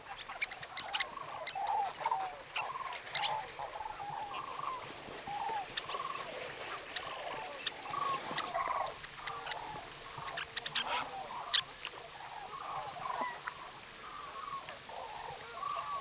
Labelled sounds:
Red-necked Phalarope (Phalaropus lobatus)
- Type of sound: call
- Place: Zereg, Khovd, Mongolia
- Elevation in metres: 1100
- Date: 2022-09-04 08:30